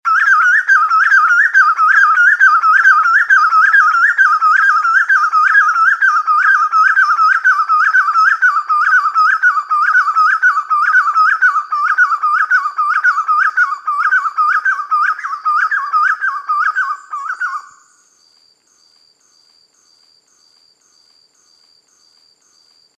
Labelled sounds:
Venezuelan Wood Quail (Odontophorus columbianus)
- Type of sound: song
- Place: Henri Pittier NP, Aragua, Venezuela
- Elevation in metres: 1100
- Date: 2009-02-26